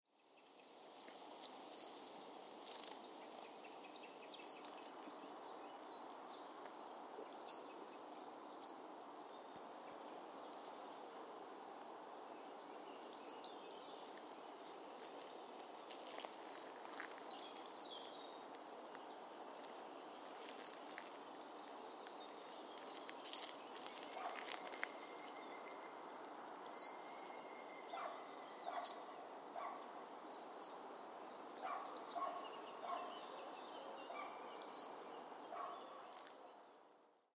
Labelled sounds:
Coal Tit (Periparus ater)
- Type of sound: song
- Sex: male
- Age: adult
- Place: A Selva Negra, Santiago de Compostela, A Coruña, Galicia, Spain
- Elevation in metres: 340
- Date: 2023-05-06 11:00